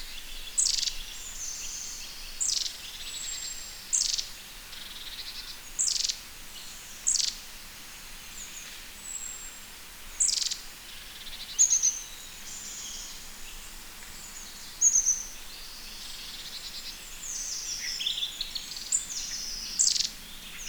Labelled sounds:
Long-tailed Tit (Aegithalos caudatus)
- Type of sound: call
- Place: Northaw, Herts, United Kingdom
- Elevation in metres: 120
- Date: 2023-06-16 07:15